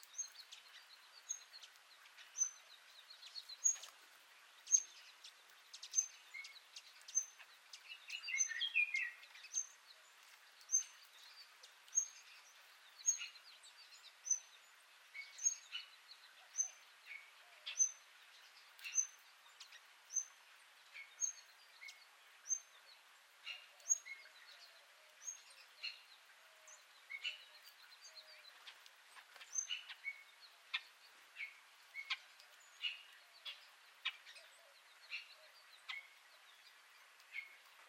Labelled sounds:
Scott's Oriole (Icterus parisorum)